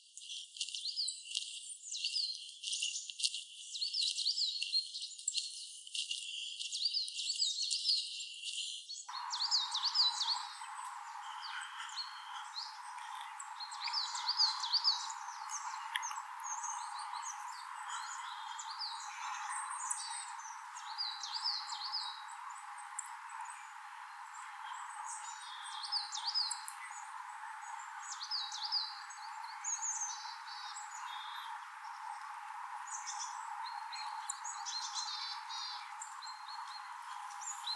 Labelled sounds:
Coal Tit (Periparus ater)